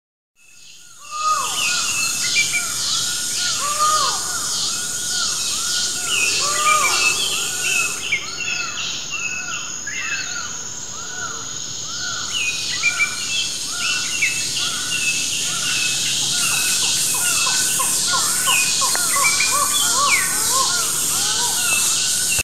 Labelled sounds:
Collared Forest Falcon (Micrastur semitorquatus)
- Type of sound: call, song
- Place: Paquera, Puntarenas, Costa Rica
- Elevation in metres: 50
- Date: 2016-06-15 05:30